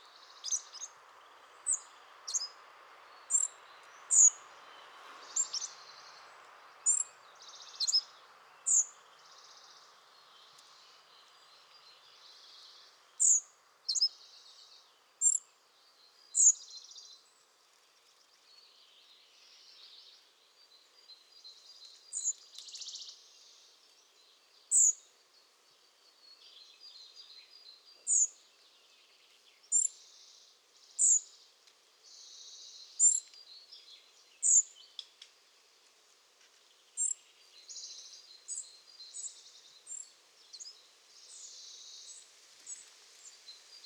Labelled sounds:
Spotted Flycatcher (Muscicapa striata)